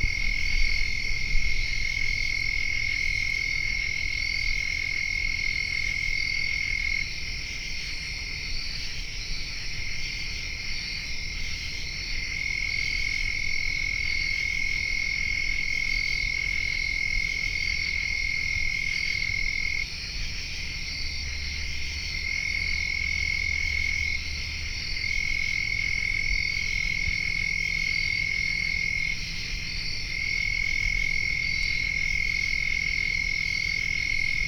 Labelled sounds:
Davis's Tree Cricket (Oecanthus exclamationis)
- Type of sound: calling song
- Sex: male
- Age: adult
- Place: Croton Point Park, Croton-on-Hudson, Westchester County, New York, United States
- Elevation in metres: 30
- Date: 2023-08-22 20:56
- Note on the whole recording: Habitat: disciduous woods. O. exclamationis is the low interrupted trill of variable length. Note the slow pulse rate due to low temperature